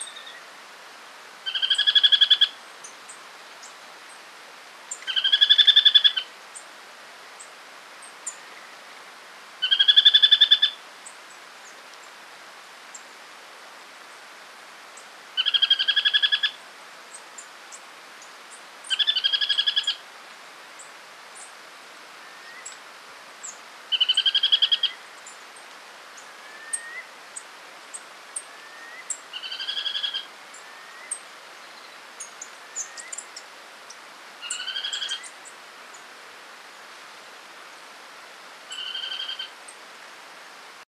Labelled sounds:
Trilling Tapaculo (Scytalopus parvirostris)
- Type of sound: alarm call